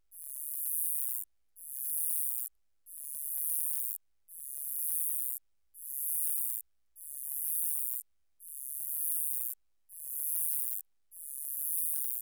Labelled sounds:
Rough Saddle Bush-cricket (Uromenus rugosicollis)
- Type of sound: calling song